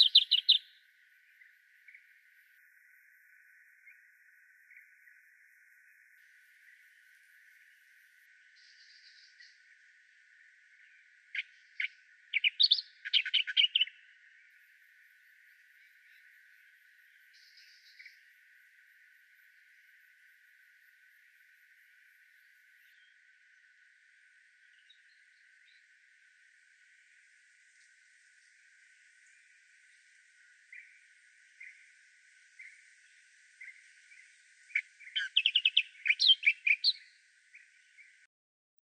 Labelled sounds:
Australian Reed Warbler (Acrocephalus australis)
- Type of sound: call